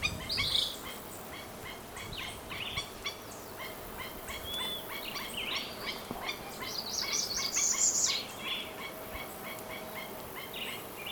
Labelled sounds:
Northern Parula (Setophaga americana)